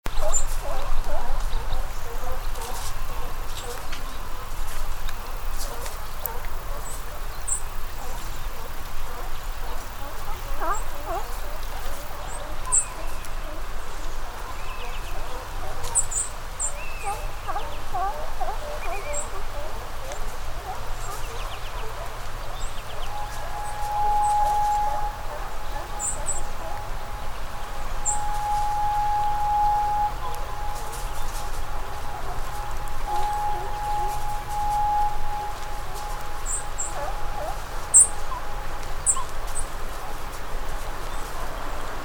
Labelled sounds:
White-crowned Sparrow (Zonotrichia leucophrys)
- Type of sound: flight call
- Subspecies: pugetensis
- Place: Rocky Point Bird Observatory, Metchosin, Vancouver Island, BC, Canada
- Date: 2012-09-03 09:31